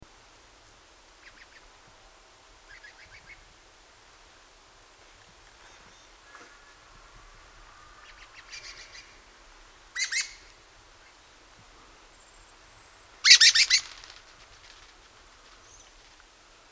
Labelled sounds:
Black-throated Thrush (Turdus atrogularis)
- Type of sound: call
- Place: Dangchhu, old highway, Wangdue Phodrang, Bhutan
- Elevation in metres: 3400
- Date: 2019-11-11 08:34